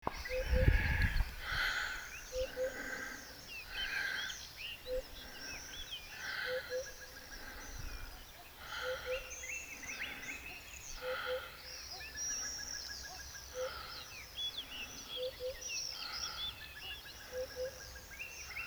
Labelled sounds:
African Hoopoe (Upupa africana)
- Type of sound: call
- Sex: male
- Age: adult
- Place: Mnt Everest NR slope, Mnt Everest NR, Harrismith, Free State, South Africa
- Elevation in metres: 1900
- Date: 2021-11-04 11:00